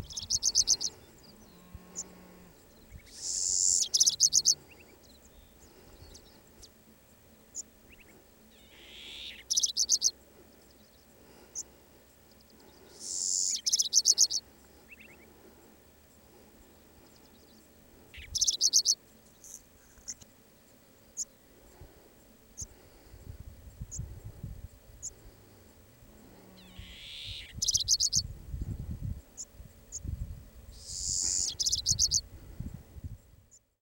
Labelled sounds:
Short-billed Pipit (Anthus furcatus)
- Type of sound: song